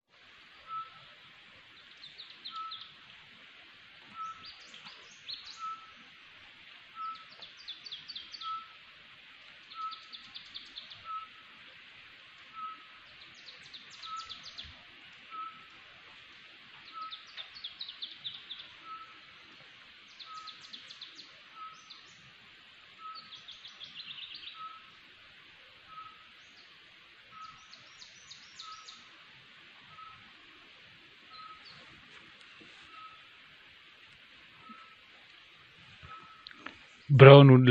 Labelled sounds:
Forest Batis (Batis mixta)
- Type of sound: song
- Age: adult
- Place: Machame route, mt Kilimanjaro National park, Tanzania
- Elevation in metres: 1800
- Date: 2022-10-10 10:59
- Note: brown woodland warbler heard in the recording